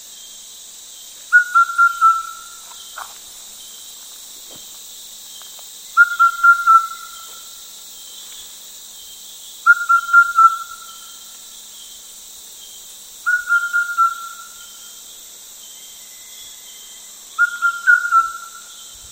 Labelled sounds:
Indian Cuckoo (Cuculus micropterus)
- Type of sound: song
- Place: Borneo Rainforest Lodge, Danum Valley, Sabah, Borneo, Malaysia
- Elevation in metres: 170
- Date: 2015-11-13 11:00